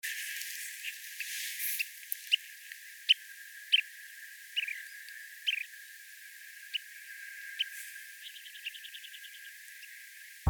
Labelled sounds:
Kentish Plover (Charadrius alexandrinus)
- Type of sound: call, flight call
- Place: Kazaly District, Kyzylorda Province, Kazakhstan
- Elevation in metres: 90
- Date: 2014-04-30 05:00